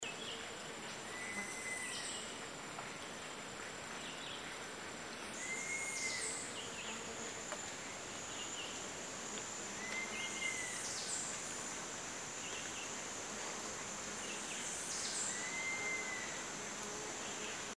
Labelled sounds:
Dusky-capped Flycatcher (Myiarchus tuberculifer)
- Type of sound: song
- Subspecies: tuberculifer
- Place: Almeirim/Pará, Brazil
- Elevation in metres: 80
- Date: 2011-07-27 08:30